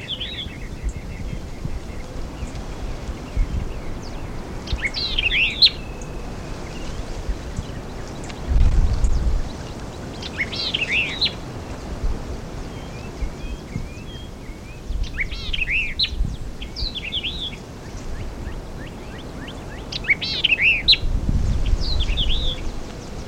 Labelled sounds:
White-eyed Vireo (Vireo griseus)
- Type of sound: song